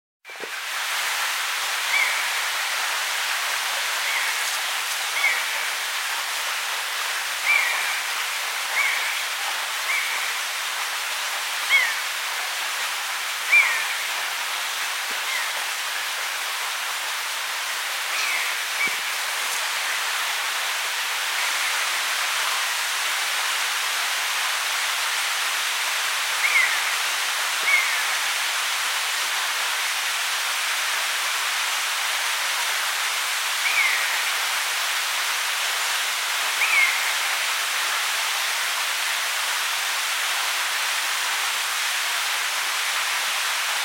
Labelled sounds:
Common Buzzard (Buteo buteo)
- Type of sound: call
- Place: Belgrad Ormanı, İstanbul, Turkey
- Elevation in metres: 160
- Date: 2008-12-27